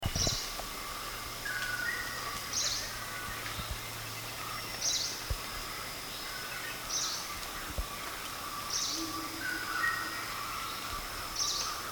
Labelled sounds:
Green Warbler (Phylloscopus nitidus)
- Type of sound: call
- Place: Top Slip, Indira Gandhi National Park, Coimbatore, Tamil Nadu, India
- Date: 2010-01-19